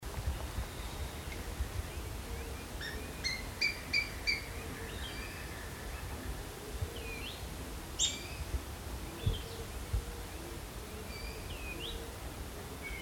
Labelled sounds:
Black-throated Tody-Tyrant (Hemitriccus granadensis)
- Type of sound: call
- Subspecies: lehmanni
- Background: various unidentified (calls)
- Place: Magdalena: San Lorenzo ridge, Sierra Nevada de Santa Marta, Colombia
- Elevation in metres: 2085
- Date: 2007-02-02 06:37
- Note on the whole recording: Humid forest. Krabbe (2008) cut 2. Tape reference: A 612-625